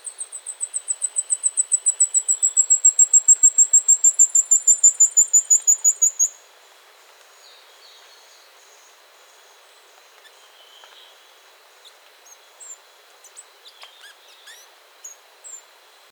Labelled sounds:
Indigo Flowerpiercer (Diglossa indigotica)
- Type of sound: song